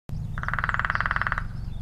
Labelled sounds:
Lesser Spotted Woodpecker (Dryobates minor)
- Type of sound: drumming
- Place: Dahme-Spreewald (near Heidesee), Brandenburg, Germany
- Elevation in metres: 40
- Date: 2018-03-27 12:05